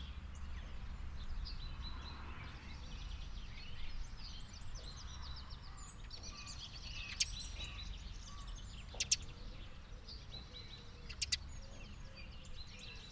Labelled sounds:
Eurasian Tree Sparrow (Passer montanus)
- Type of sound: call